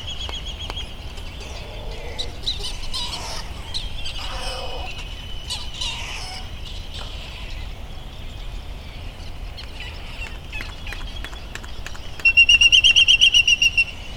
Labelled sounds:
Laysan Albatross (Phoebastria immutabilis)